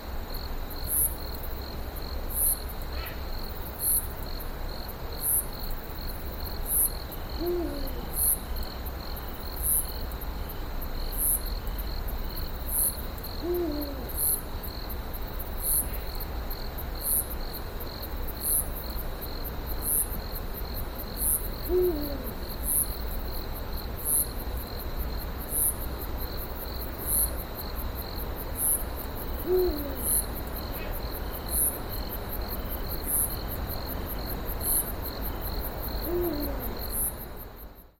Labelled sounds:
Eurasian Eagle-Owl (Bubo bubo)